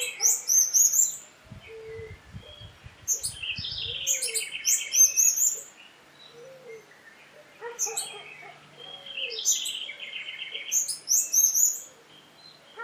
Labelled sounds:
Crowned Slaty Flycatcher (Griseotyrannus aurantioatrocristatus)
- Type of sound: song